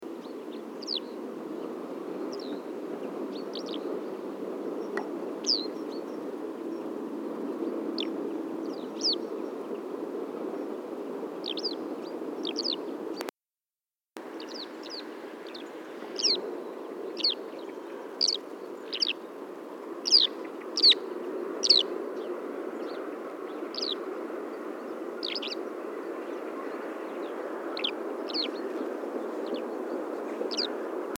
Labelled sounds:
Eurasian Skylark (Alauda arvensis)
- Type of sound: flight call
- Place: De Eng, Wageningen, Gelderland, Netherlands
- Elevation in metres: 20
- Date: 2013-10-19 08:15
- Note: Two individuals on migration, seperated by silence, if you know what I mean! Highpass 300Hz, volume up